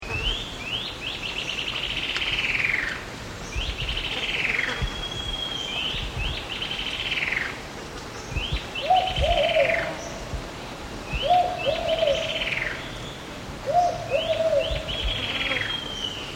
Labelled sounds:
Bluish-slate Antshrike (Thamnomanes schistogynus)
- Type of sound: song
- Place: Serranía Cuchilla, Pilón Lajas Biosphere Reserve, Beni, Bolivia
- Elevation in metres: 500
- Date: 1998-10-16 13:40